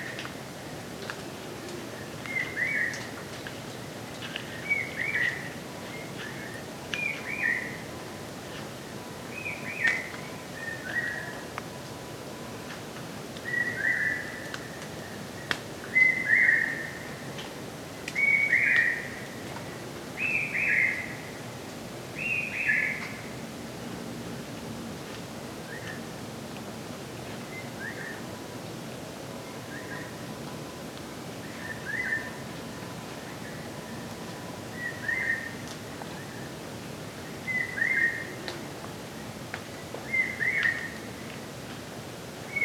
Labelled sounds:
Large Hawk-Cuckoo (Hierococcyx sparverioides)
- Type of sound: song